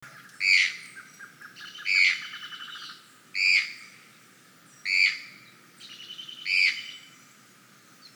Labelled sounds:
Channel-billed Toucan (Ramphastos vitellinus)
- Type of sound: call
- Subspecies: ariel
- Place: Mucuri, Bahia, Brazil
- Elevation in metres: 40
- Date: 2019-08-24 06:00
- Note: FCF 2758